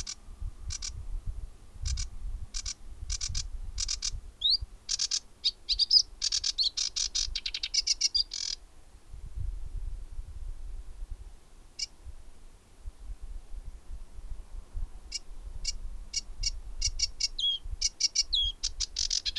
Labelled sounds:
Sedge Warbler (Acrocephalus schoenobaenus)